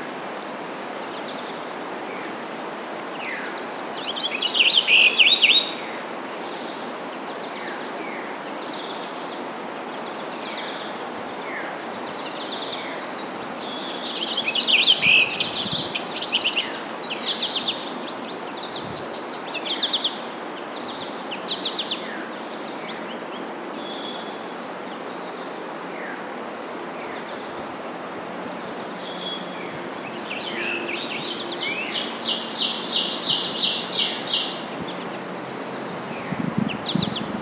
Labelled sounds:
Purple Finch (Haemorhous purpureus)
- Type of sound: song